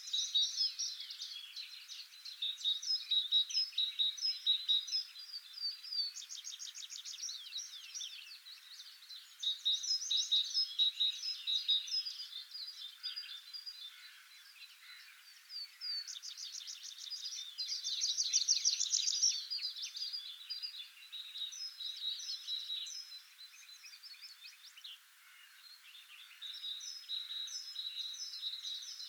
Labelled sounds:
Tree Pipit (Anthus trivialis)
- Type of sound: song